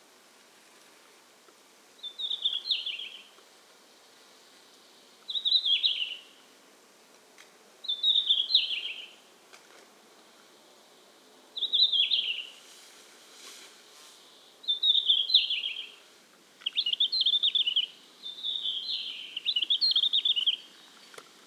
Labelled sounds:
Red-flanked Bluetail (Tarsiger cyanurus)
- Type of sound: song